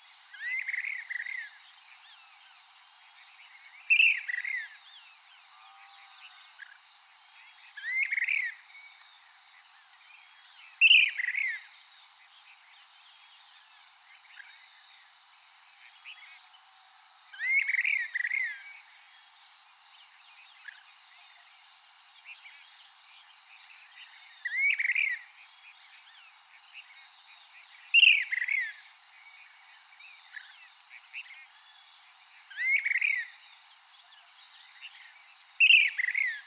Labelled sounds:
Brown-crested Flycatcher (Myiarchus tyrannulus)
- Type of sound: dawn song